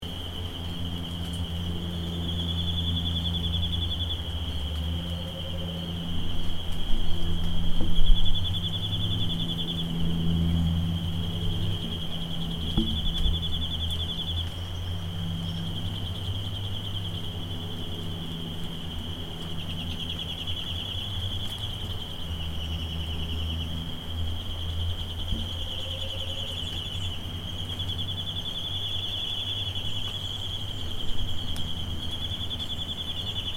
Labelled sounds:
Scaled Antpitta (Grallaria guatimalensis)
- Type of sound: song
- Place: Heliconia, Antioquia, Colombia
- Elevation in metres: 1900
- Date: 2017-06-28 08:30
- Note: I heard one (male?) in forest interior from the ground. Microhabitat is defined by a high concentration of epiphytes, especially bromeliads, orchids and arboreal ferns and dark shade (more 90% of tree crown cover). Understory is very closed and canopy has a low height. Interestingly this forest is relatively young (30 years). People from the Village told me, that the place was completely cutted 50 years ago. But after a familiar conflict between owners, they decided to left the location untouched( without agriculture and cattle). After this, the forest regenerated in almost 20 years. I also registered other forest specialists in this patch. This and other observations suggest me that the andean avifauna in this part of Antioquia, included forest specialists, can recolonize forest habitats retatively fast. If their habitat does not suffer structural degradation after natural regrowth. Off course we need quantitative data for testing this. Recording distance was 20 meters